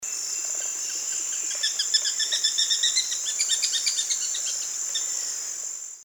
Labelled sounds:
Red-stained Woodpecker (Veniliornis affinis)
- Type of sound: song
- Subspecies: ruficeps
- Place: Guajará-Mirim, RO. c.20 km SE of Pakaas Palafitas Lodge, Brazil
- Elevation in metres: 130
- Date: 2003-03-30 08:54